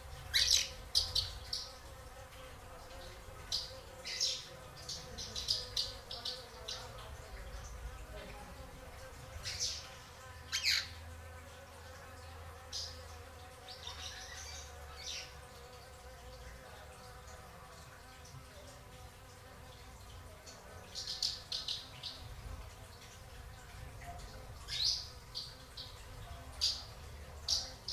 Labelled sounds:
Eurasian Crag Martin (Ptyonoprogne rupestris)